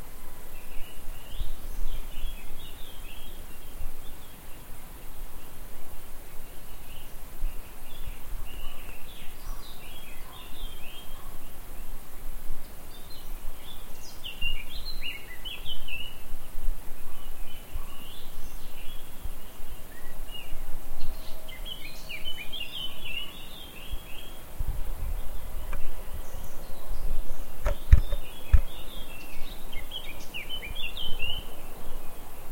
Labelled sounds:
Eurasian Blackcap (Sylvia atricapilla)
- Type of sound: song